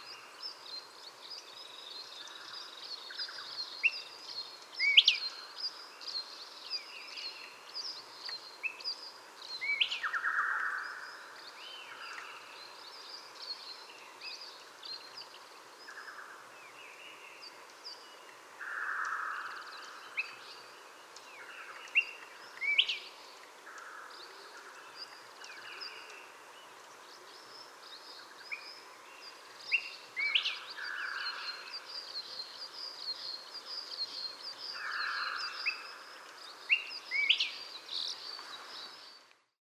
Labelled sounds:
Fire-eyed Diucon (Pyrope pyrope)
- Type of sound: song